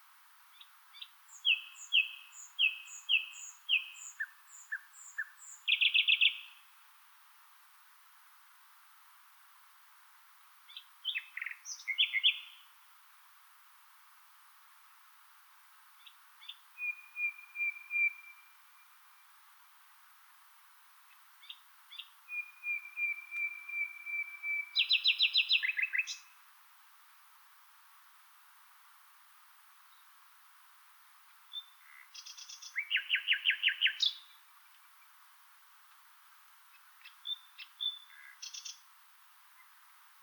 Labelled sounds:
Common Nightingale (Luscinia megarhynchos)
- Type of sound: song